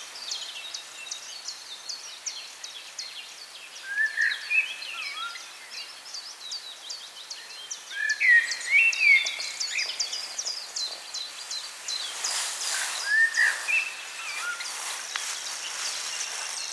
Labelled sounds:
Common Blackbird (Turdus merula)
- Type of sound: song